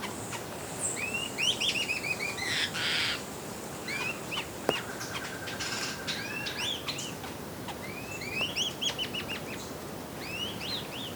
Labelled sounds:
Bicolored Antbird (Gymnopithys bicolor)
- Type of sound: call